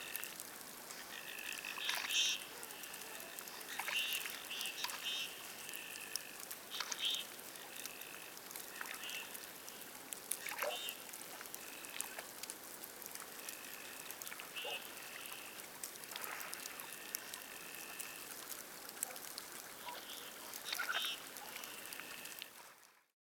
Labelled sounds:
Common Goldeneye (Bucephala clangula)
- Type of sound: song